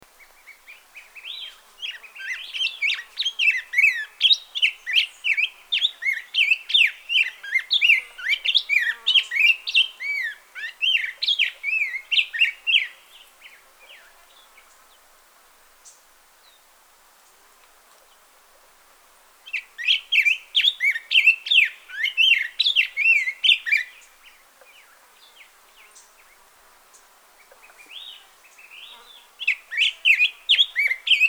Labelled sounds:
Black-headed Grosbeak (Pheucticus melanocephalus)
- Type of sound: song
- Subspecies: melanocephalus
- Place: Oaxaca, Teotitlan de Valle, Mexico
- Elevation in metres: 1800
- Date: 2015-03-29 11:45